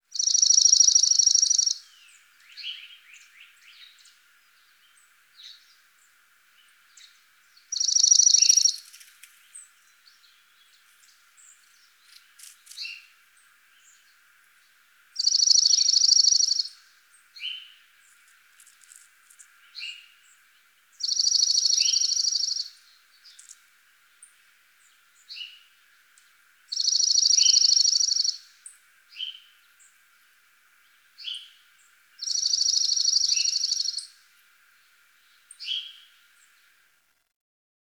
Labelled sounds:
Chipping Sparrow (Spizella passerina)
- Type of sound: call
- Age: adult
- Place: Toronto, Toronto Division, Ontario, Canada
- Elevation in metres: 120
- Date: 2019-04-13 08:00
- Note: Homemade parabolic using EM172s